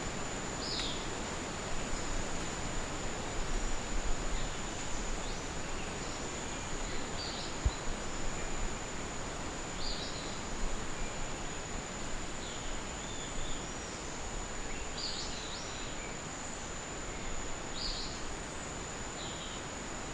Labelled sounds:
Caribbean Elaenia (Elaenia martinica)
- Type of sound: song